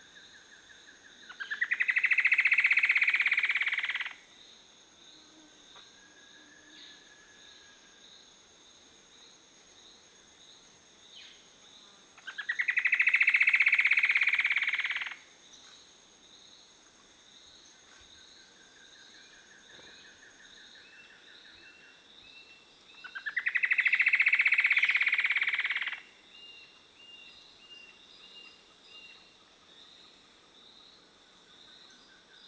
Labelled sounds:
Plumbeous Antbird (Myrmelastes hyperythrus)
- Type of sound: song